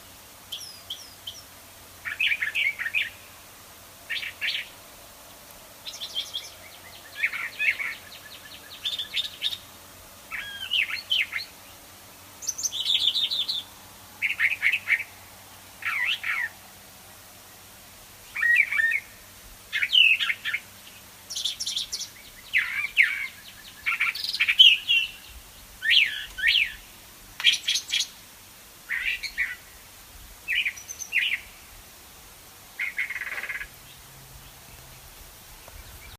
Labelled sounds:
Brown Thrasher (Toxostoma rufum)
- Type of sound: song